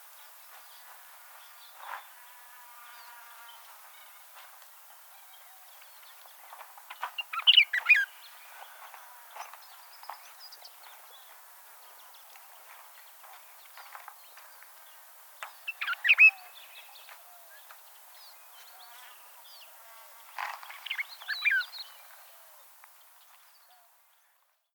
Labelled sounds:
Somali Bulbul (Pycnonotus somaliensis)
- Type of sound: song